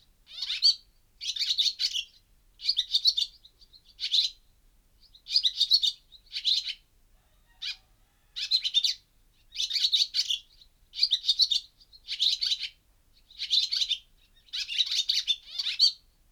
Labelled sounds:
Barn Swallow (Hirundo rustica)
- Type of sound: song